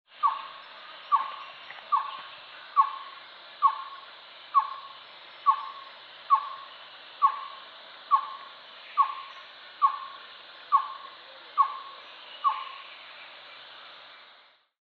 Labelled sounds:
Green Barbet (Stactolaema olivacea)
- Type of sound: song
- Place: Amani nature reserve, Tanga, Tanzania
- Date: 2019-11-05 07:30